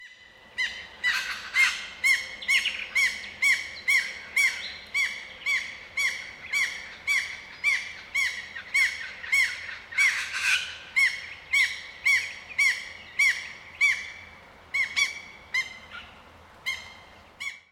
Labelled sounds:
Noisy Friarbird (Philemon corniculatus)
- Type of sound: call
- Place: Capertee River, NSW, Australia
- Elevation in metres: 320
- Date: 2013-11-21 10:00